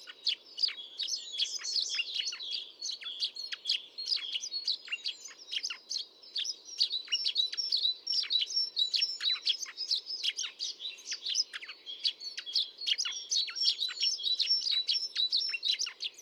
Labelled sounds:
Eurasian Tree Sparrow (Passer montanus)
- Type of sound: song